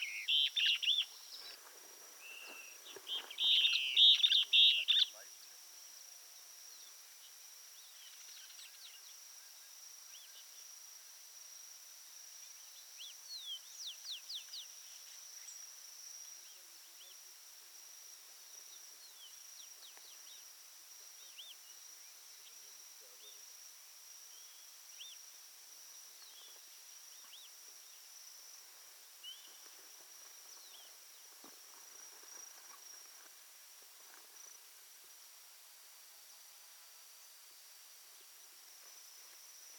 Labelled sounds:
Yellow-bellied Elaenia (Elaenia flavogaster)
- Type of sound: call